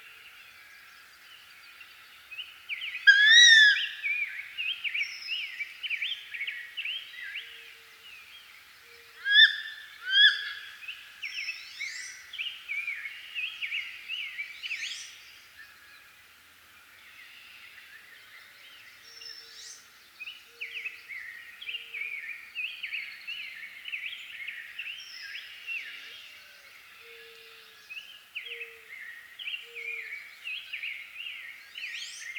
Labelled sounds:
Wood Duck (Aix sponsa)